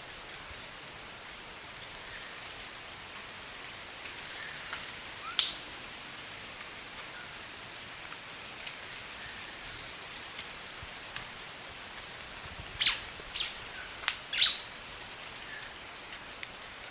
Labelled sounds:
White-bearded Manakin (Manacus manacus)